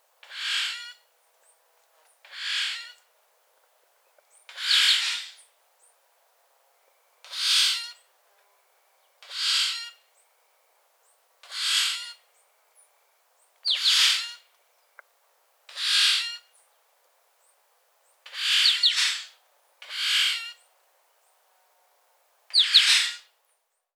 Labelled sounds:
White-collared Jay (Cyanolyca viridicyanus)
- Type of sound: call